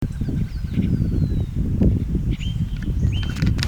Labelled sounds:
Barred Antshrike (Thamnophilus doliatus)
- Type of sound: song
- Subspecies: intermedius
- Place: Aldea las Hojas, Area Protegida Trinacional [Trifinio] Montecristo, Ocotepeque, Honduras
- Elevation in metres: 2000
- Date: 2016-07-11 09:00